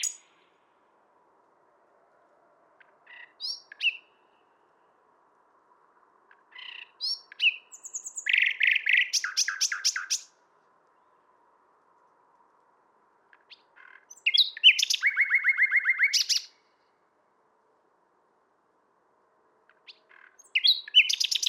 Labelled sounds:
Common Nightingale (Luscinia megarhynchos)
- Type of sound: song